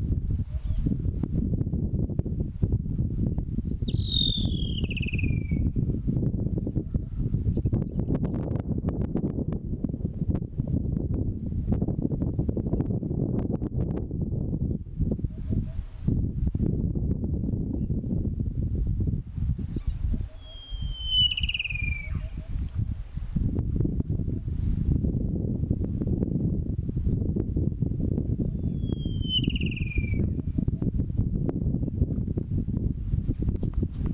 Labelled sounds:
African Rock Pipit (Anthus crenatus)
- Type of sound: song